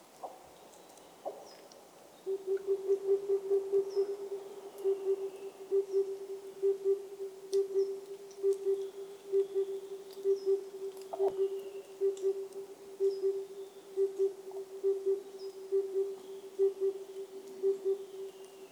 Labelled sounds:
Oriental Cuckoo (Cuculus optatus)
- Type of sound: song
- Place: Vsevolodo-Blagodatskoye, Gorod Severoural'sk, Sverdlovskaya oblast', Russian Federation
- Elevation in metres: 180
- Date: 2018-06-08 07:00